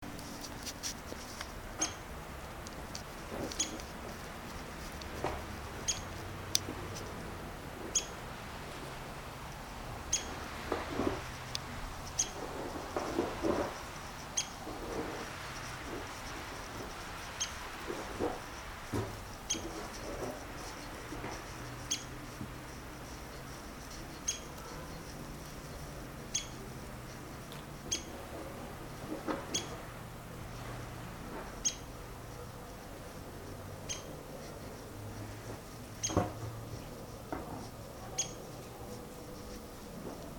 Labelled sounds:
Downy Woodpecker (Dryobates pubescens)
- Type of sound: call
- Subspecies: pubescens
- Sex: male
- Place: Fort Collins, Larimer County, Colorado, United States
- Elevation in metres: 1550
- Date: 2015-12-12 11:30
- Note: Recording amplified 4x. Visiting a suet feeder in a residential backyard